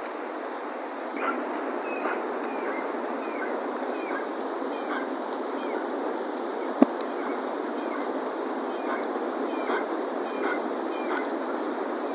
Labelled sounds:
Red-faced Guan (Penelope dabbenei)
- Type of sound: call